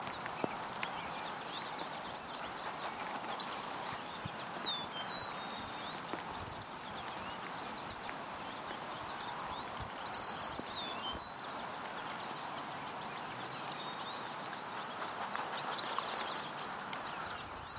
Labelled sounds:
Savannah Sparrow (Passerculus sandwichensis)
- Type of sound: song
- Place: Selwyn (near Peterborough), Peterborough County, Ontario, Canada
- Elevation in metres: 280
- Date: 2015-06-28 18:00
- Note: Singing from roadside fencepost near Orange Corners